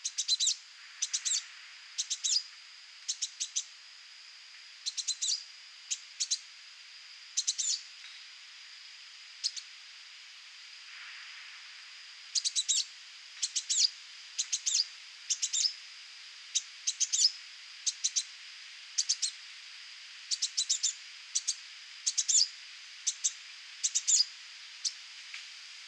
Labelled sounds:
Crimson Sunbird (Aethopyga siparaja)
- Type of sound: song